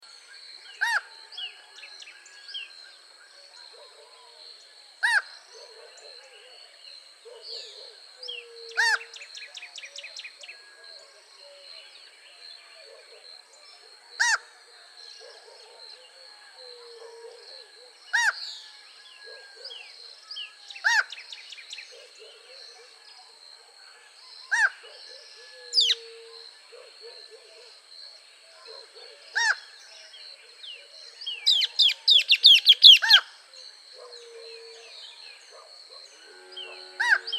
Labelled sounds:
Sinaloa Crow (Corvus sinaloae)
- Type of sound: call
- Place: Las Cabras, Álamos, Sonora, Mexico
- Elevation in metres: 300
- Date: 2019-07-24 06:14
- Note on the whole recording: single bird calling from the top of a 5 m tree